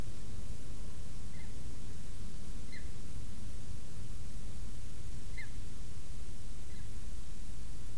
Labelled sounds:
Eurasian Coot (Fulica atra)
- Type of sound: flight call, nocturnal flight call
- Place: Great Britain (near Hunmanby), North Yorkshire, England, United Kingdom
- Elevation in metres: 60
- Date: 2022-02-10 03:28